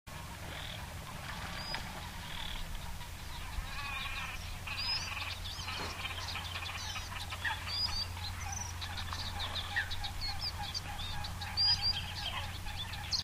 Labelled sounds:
Common Sandpiper (Actitis hypoleucos)
- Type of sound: call
- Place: dehesa de abajo, puebla del río, sevilla, andalucía, Spain
- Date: 2015-05-17
- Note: En este lugar se realizan actividades de caza y ganadería a la par que es utilizado como lugar de esparcimiento por los autóptonos. Además es un espacio valioso para la fauna y allí se encuentra la mayor colonia de cigueña blanca sobre acebuche. El hábitat consta de un gran pinar, un bosque adehesado de acebuches, un erial y un sistema dulceacuícola compuesto por el arroyo Majaberraque y la laguna donde desemboca